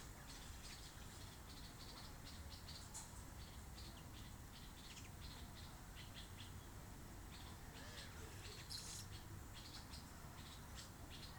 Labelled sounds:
Compact Weaver (Ploceus superciliosus)